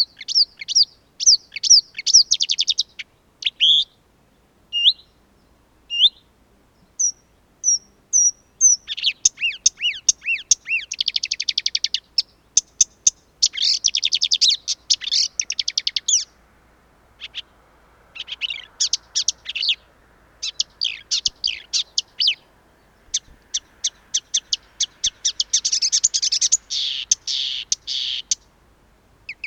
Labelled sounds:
Marsh Warbler (Acrocephalus palustris)
- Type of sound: song